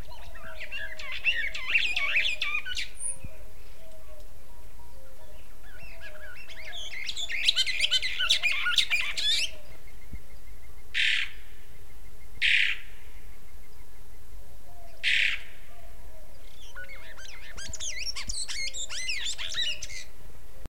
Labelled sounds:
Grey Thrasher (Toxostoma cinereum)